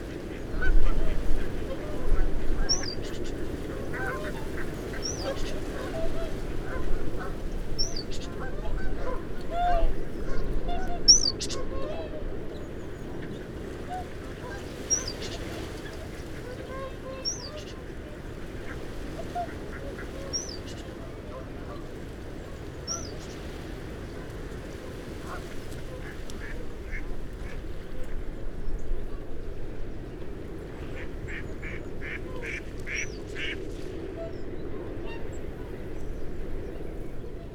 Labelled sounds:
Great Tit (Parus major)
- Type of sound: call, flight call
- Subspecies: newtoni
- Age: adult
- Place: Caerlaverock WWT, Dumfriesshire, Scotland, United Kingdom
- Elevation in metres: 10
- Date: 2022-01-29 09:30
- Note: Great tit call ... dpa 4060s in parabolic to MIxPre3 ... not edited ... background noise ... windy